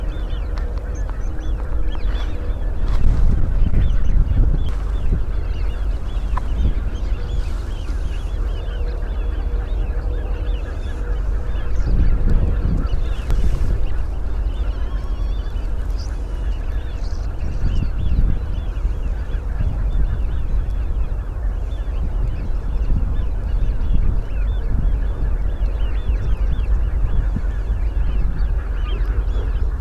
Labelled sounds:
Eurasian Wigeon (Mareca penelope)
- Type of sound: call
- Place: Polder Waal en Berg Texel, Noord-Holland, Netherlands
- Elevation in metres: 0
- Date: 2017-12-29 09:00